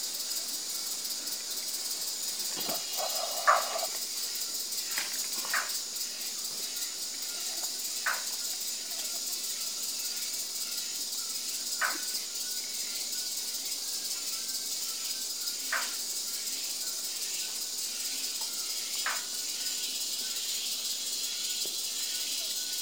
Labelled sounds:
Black-bellied Gnateater (Conopophaga melanogaster)
- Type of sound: call